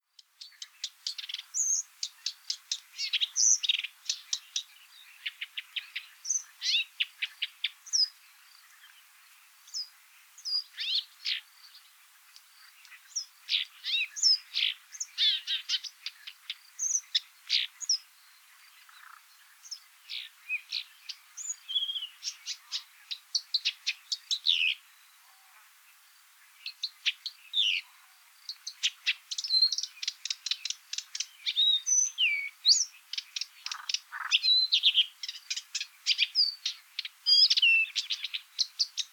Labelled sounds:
Blyth's Reed Warbler (Acrocephalus dumetorum)
- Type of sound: song
- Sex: male
- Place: Akkol lake, Zhambyl province, Kazakhstan
- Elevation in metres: 400
- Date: 2015-05-22 05:00
- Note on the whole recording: song of migrant